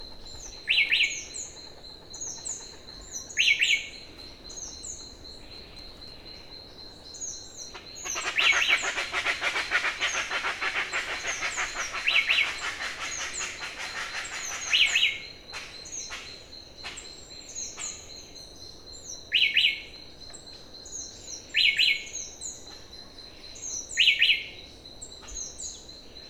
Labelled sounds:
Buff-breasted Wren (Cantorchilus leucotis)
- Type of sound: song
- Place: Isla Villa Bella, BR, Bolivia
- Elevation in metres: 150
- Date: 2005-10-29 06:15
- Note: track T294. Habitat: Island. Weather: Hot, humid. Perch height: 10m. Distance to observer: 5m. Id-ed by: Voice. Sex of main vocalizer: ?. Number vocalizing: 1